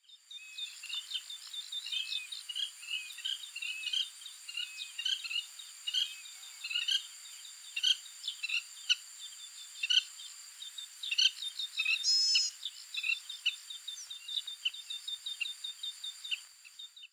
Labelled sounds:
Oriental Pratincole (Glareola maldivarum)
- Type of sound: flight call
- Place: Ban Na Khouay, Vientiane Prefecture, Laos
- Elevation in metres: 170
- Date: 2021-05-23 07:00